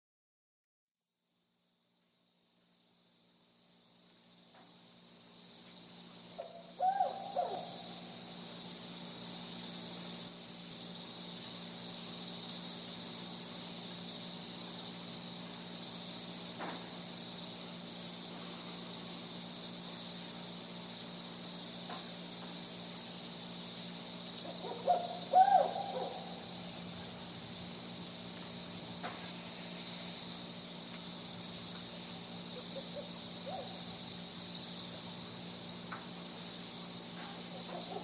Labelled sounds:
Black-and-white Owl (Strix nigrolineata)
- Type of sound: duet, song, drops of rain
- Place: Lancetilla Botanical Gardens (Tela), Honduras
- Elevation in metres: 30
- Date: 2023-08-03 20:30